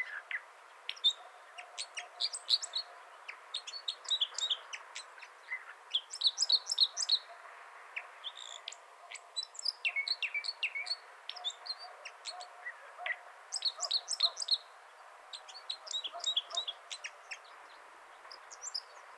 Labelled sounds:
Red Crossbill (Loxia curvirostra)
- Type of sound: song